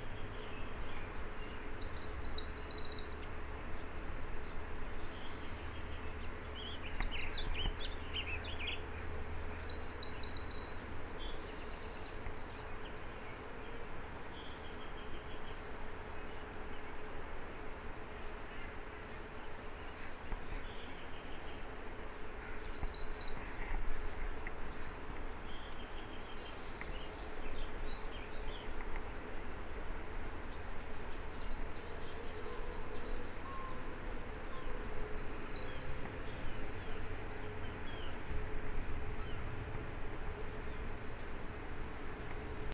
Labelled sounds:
Warbling Vireo (Vireo gilvus)